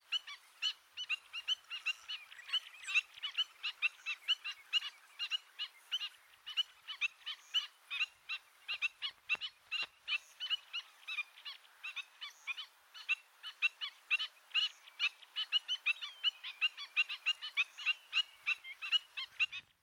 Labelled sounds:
Black-winged Stilt (Himantopus himantopus)
- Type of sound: alarm call
- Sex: female, male
- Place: Technopôle, Dakar, Senegal
- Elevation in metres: 0
- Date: 2015-08-15 09:30
- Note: Pair with two juveniles, alarming